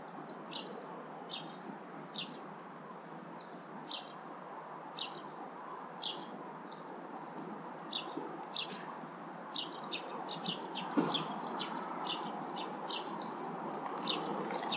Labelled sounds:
Eurasian Tree Sparrow (Passer montanus)
- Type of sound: song